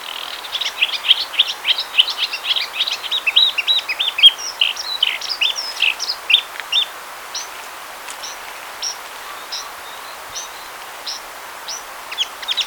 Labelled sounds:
Marsh Warbler (Acrocephalus palustris)
- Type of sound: song